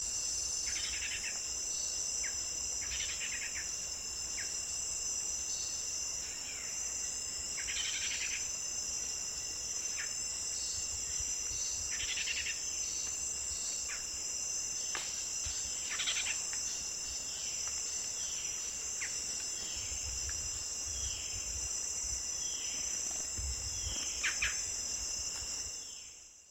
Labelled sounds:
Icterine Greenbul (Phyllastrephus icterinus)
- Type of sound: call, song
- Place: Parc National de la Forêt de Taï, Ivory Coast
- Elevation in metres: 130
- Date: 2018-04-15 09:00
- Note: 2-3 birds foraging in lower strata in primary forest